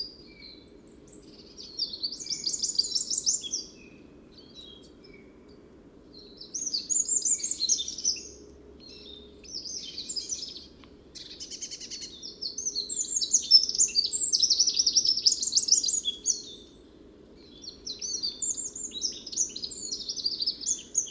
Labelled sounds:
Eurasian Wren (Troglodytes troglodytes)
- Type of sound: song